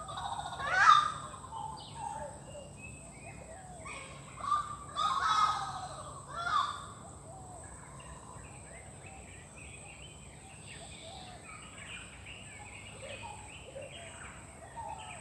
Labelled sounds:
Orange-footed Scrubfowl (Megapodius reinwardt)
- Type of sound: call